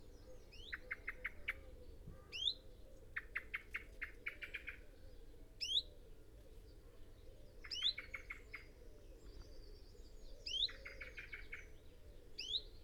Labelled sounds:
Common Chiffchaff (Phylloscopus collybita)
- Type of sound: call
- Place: Ryedale District (near Helperthorpe), North Yorkshire, England, United Kingdom
- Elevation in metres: 80
- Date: 2016-07-15 04:55
- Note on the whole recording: Chiffchaff call ... not filtered ... parabolic ... recorded close to nest